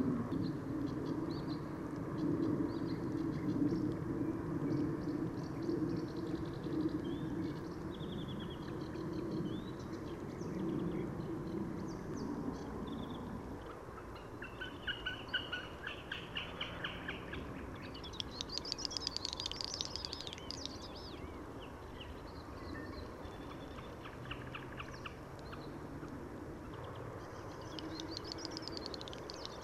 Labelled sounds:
Great Snipe (Gallinago media)
- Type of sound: song